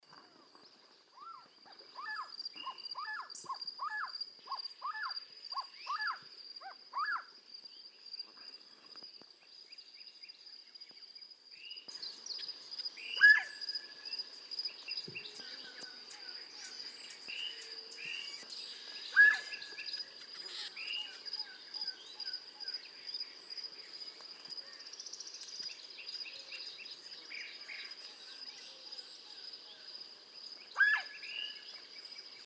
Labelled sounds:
Elegant Quail (Callipepla douglasii)
- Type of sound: call, song
- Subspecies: bensoni
- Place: Road to Santa Rosa at km 243 on Hwy 16, Sonora, Mexico
- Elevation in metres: 800
- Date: 2018-07-29 06:59
- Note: interval shortened at 0:09; one excited song then several regular advertising calls; subspecies based on van Rossem